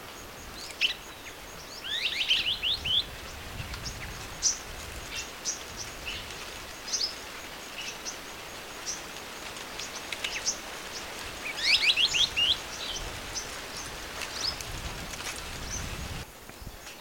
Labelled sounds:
Common Woodshrike (Tephrodornis pondicerianus)
- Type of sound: call
- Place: Sasan Gir, Junagadh, Gujarat, India
- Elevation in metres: 160
- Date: 2012-02-14 12:00
- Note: Two birds in acacia trees in open forest opposite Gir Birding Lodge